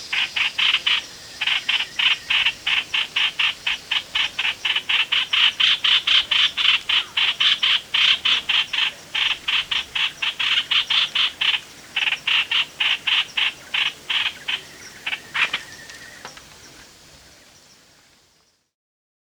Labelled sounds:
Streak-eared Bulbul (Pycnonotus conradi)
- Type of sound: song